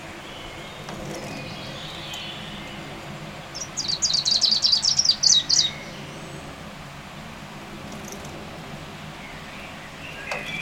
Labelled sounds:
Greenish Warbler (Phylloscopus trochiloides)
- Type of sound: song